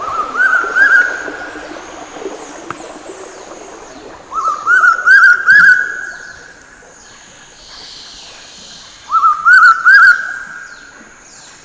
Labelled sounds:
Pacific Koel (Eudynamys orientalis)
- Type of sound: song
- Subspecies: cyanocephalus
- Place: Agats, Papua, Indonesia
- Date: 2010-11-01 08:25